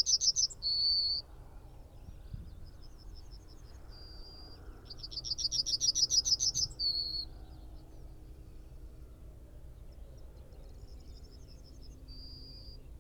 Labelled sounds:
Yellowhammer (Emberiza citrinella)
- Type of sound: song